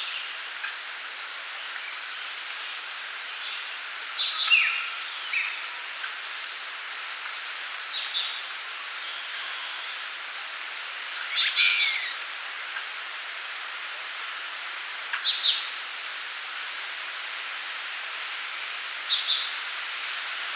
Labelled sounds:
Venezuelan Flycatcher (Myiarchus venezuelensis)
- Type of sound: call